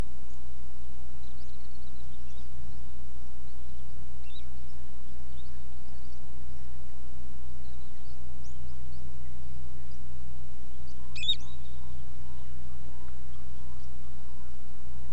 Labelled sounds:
American Golden Plover (Pluvialis dominica)
- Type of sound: flight call
- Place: Ballyvoge, Cork, County Cork, Ireland
- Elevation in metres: 50
- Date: 2021-10-12 07:30